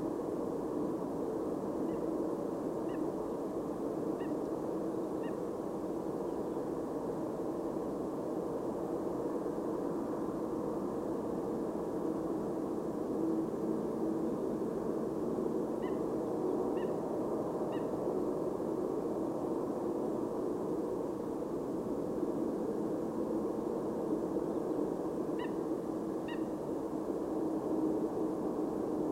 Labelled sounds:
Eurasian Coot (Fulica atra)